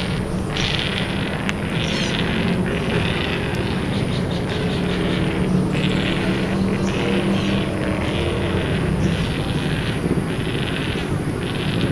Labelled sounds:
Milky Stork (Mycteria cinerea)
- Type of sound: call